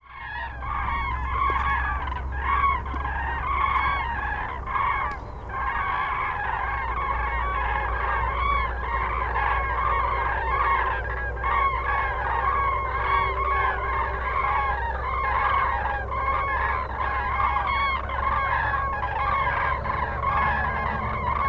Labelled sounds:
Common Crane (Grus grus)
- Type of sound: flight call
- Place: Büllingen Airfield (near Büllingen), Liège, Wallonie, Belgium
- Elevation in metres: 650
- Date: 2021-11-10 18:00
- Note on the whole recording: Large groups passing by on the way to Lac du Der